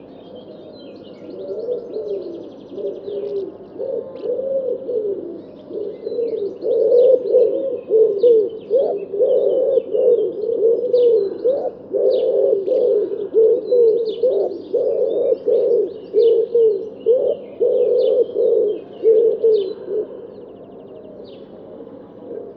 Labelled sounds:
Common Wood Pigeon (Columba palumbus)
- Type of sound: song
- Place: Azay-le-Ferron, Indre, Centre-Val de Loire, France
- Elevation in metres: 110
- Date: 2017-06-20 06:10